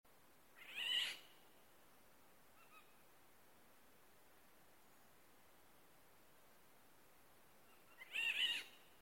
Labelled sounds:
Eurasian Golden Oriole (Oriolus oriolus)
- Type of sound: alarm call
- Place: Bissendorfer Moor S (near Langenhagen), Niedersachsen, Germany
- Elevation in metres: 60
- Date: 2019-08-02 18:45